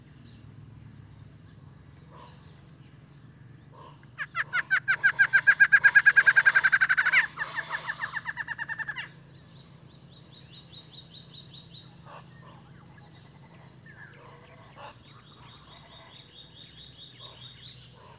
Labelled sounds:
Barred Antshrike (Thamnophilus doliatus)
- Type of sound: duet, song
- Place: Piedras, Tolima, Colombia
- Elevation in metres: 650
- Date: 2022-04-17 08:55